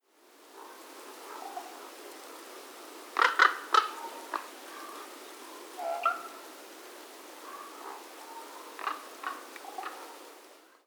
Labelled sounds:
Northern Raven (Corvus corax)
- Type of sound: call
- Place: Gmina Wyrzysk (near Ostrówek), Powiat pilski, wielkopolskie, Poland
- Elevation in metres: 50
- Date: 2019-08-22 12:39
- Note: Pine forest near the fox farm attracting about 350 birds, high pass filter 350 Hz 48 dB, ZOOM H1